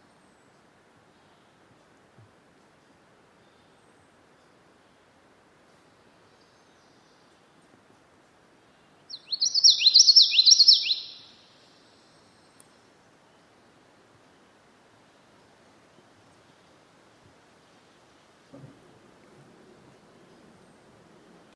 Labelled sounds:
Common Yellowthroat (Geothlypis trichas)
- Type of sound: song